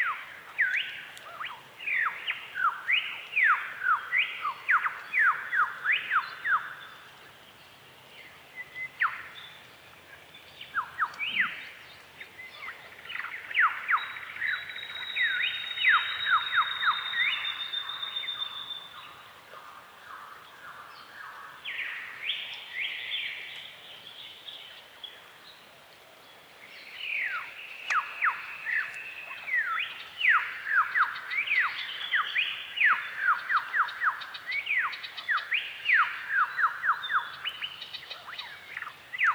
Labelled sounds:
Superb Lyrebird (Menura novaehollandiae)
- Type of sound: song